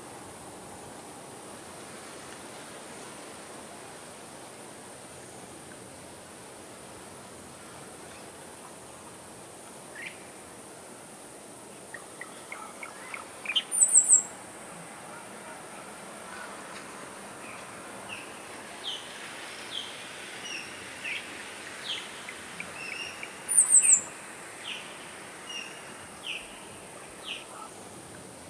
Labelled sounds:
Shiny Cowbird (Molothrus bonariensis)
- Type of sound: song
- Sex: male
- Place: Flamingo, Everglades National Park, Florida, United States
- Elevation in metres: 0
- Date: 2016-04-24 09:46
- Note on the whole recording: perched in tree, recorded at close range